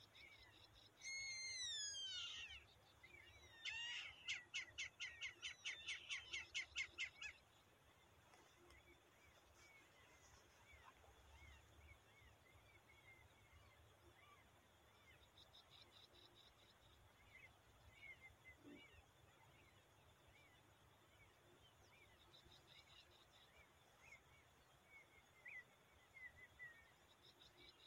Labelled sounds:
Chimango Caracara (Milvago chimango)
- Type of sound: song
- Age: adult
- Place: Parque Nacional El Palmar, Colón, Entre Ríos, Argentina
- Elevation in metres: 30
- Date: 2021-11-01 07:30